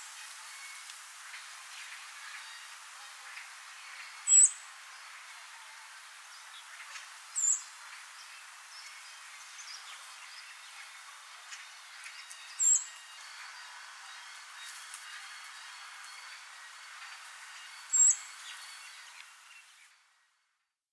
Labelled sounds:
Eurasian Hoopoe (Upupa epops)
- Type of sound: call